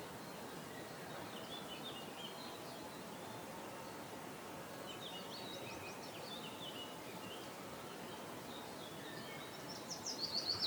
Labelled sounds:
Willow Warbler (Phylloscopus trochilus)
- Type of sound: song